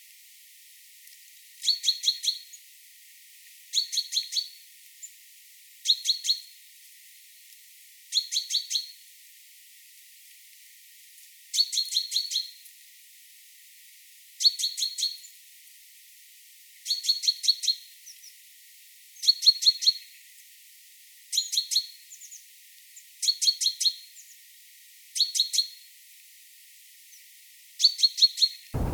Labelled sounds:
Great Tit (Parus major)